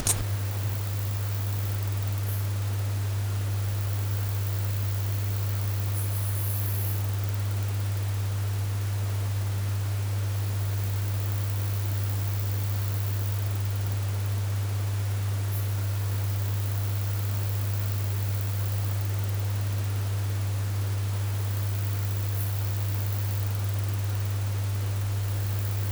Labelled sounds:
Eurasian meadow katydid (Conocephalus dorsalis)
- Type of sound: calling song
- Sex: male
- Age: adult
- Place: Rheinland-Pfalz, Rodenbacher Bruch, Germany
- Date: 1980-08-18
- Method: studio recording
- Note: Filename: codo8010_125.wav; light: position-detection lamp; tape no.: R80-5; oder CH0952